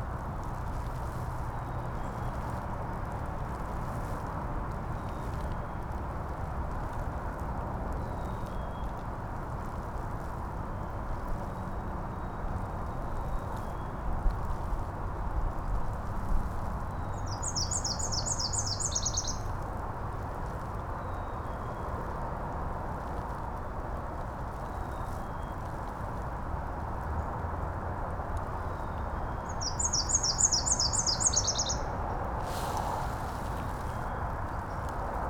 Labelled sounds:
Nashville Warbler (Leiothlypis ruficapilla)
- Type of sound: song